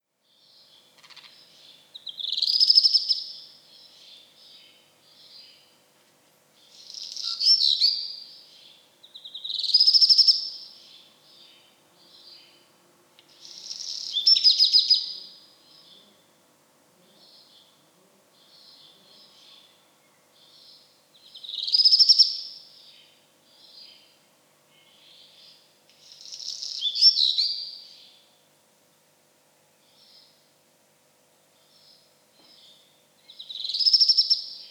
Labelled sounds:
Black Redstart (Phoenicurus ochruros)
- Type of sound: song
- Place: Cordes-sur-Ciel, Tarn, Occitanie, France
- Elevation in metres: 280
- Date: 2020-04-18 05:55